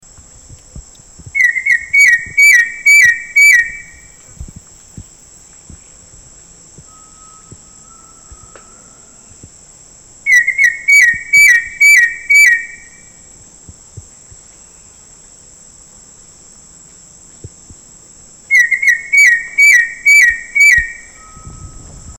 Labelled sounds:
White-shouldered Antbird (Percnostola melanoceps)
- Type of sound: song
- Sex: male
- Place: Mâncio Lima, State of Acre, Brazil
- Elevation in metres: 220
- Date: 2019-05-14 16:00